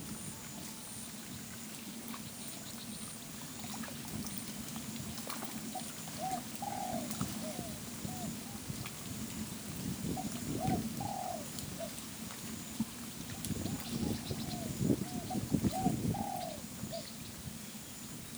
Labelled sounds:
Spotted Dove (Spilopelia chinensis)
- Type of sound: song